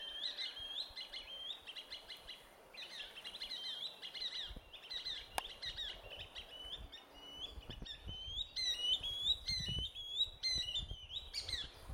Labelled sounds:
Green Sandpiper (Tringa ochropus)
- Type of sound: song
- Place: Karkowo, Powiat stargardzki, Województwo zachodniopomorskie, Poland
- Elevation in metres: 70
- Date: 2020-04-06 09:00